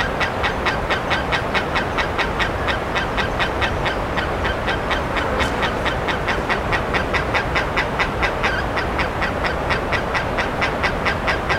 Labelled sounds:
Andean Guan (Penelope montagnii)
- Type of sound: call